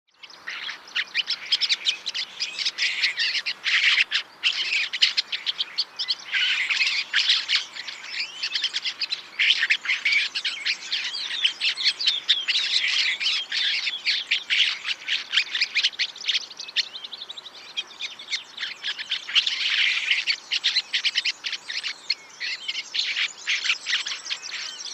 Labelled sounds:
Cape Sugarbird (Promerops cafer)
- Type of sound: song
- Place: Kirstenbosch Botanical Garden, Cape Town, Western Cape, South Africa
- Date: 2017-10-02 09:00